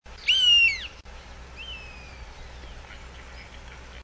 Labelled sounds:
Grey-lined Hawk (Buteo nitidus)
- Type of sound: call
- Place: Hato La Hidra, Las Vegas, Cojedes 9.21, -68.32, Venezuela
- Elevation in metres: 110
- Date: 2002-02-14 09:00